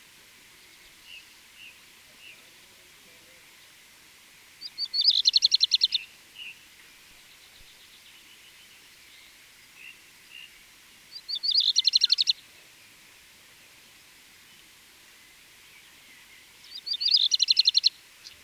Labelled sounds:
Black Redstart (Phoenicurus ochruros)